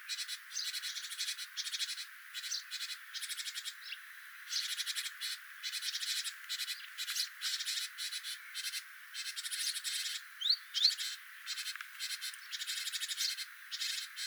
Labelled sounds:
Great Tit (Parus major)
- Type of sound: alarm call